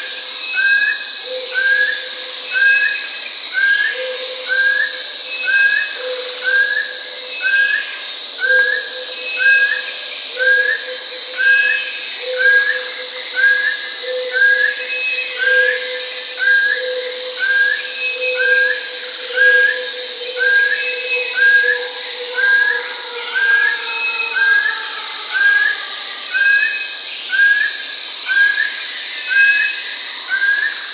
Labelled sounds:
Rufous-collared Kingfisher (Actenoides concretus)
- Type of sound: song